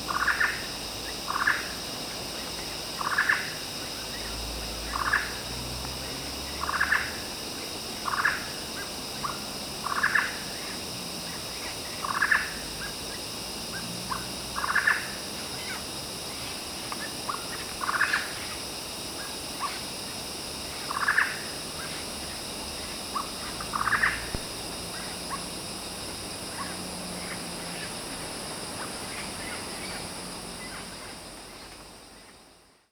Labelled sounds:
Collared Babbler (Gampsorhynchus torquatus)
- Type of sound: call